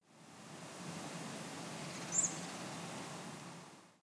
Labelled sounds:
Hawfinch (Coccothraustes coccothraustes)
- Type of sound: flight call
- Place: Cordes-sur-Ciel, Tarn, Occitanie, France
- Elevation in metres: 280
- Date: 2019-10-16 03:40
- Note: NFC. High-pass filtered (1000Hz, 6dB)